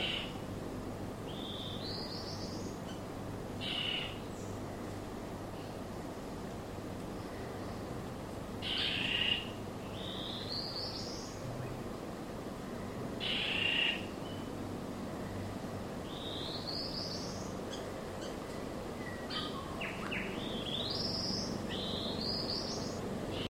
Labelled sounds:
Varied Triller (Lalage leucomela)
- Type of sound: call